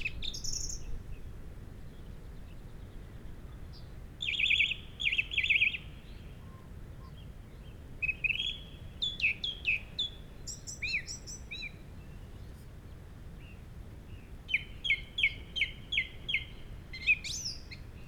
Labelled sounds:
Song Thrush (Turdus philomelos)
- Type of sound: song